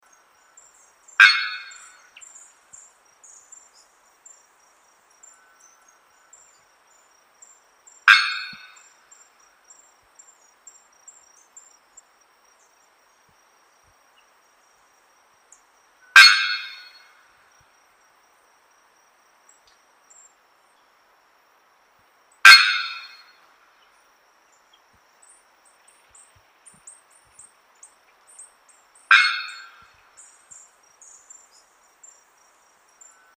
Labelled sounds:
Bearded Bellbird (Procnias averano)
- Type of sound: song?
- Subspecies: carnobarba
- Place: La Escalera, Bolívar, Venezuela
- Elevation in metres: 1400
- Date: 2009-03-03